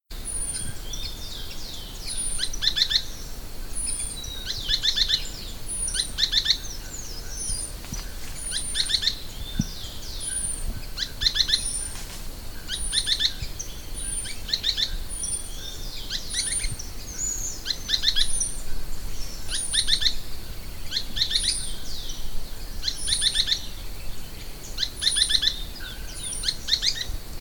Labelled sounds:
Spix's Spinetail (Synallaxis spixi)
- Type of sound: alarm call
- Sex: male
- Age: adult
- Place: Campo Alegre SC, Brazil
- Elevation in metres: 860
- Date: 2020-01-18 11:00
- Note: Estava acompanhado de jovem e emitindo som devido a existência de uma gralha pulando pelo solo